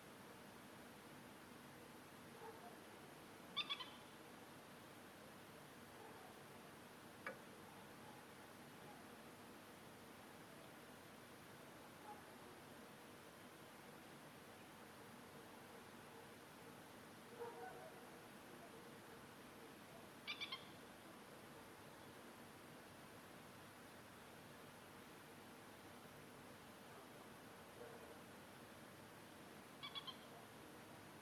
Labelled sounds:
Common Moorhen (Gallinula chloropus)